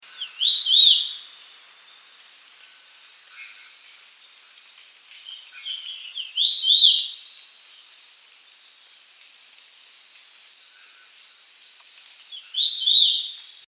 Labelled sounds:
Tepui Vireo (Vireo sclateri)
- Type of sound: song
- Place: La Escalera, Bolívar, Venezuela
- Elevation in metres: 1400
- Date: 2009-03-22